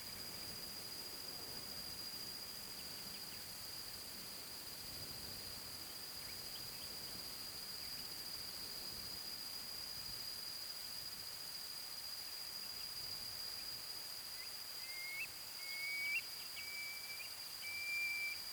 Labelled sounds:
Eurasian Stone-curlew (Burhinus oedicnemus)
- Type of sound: song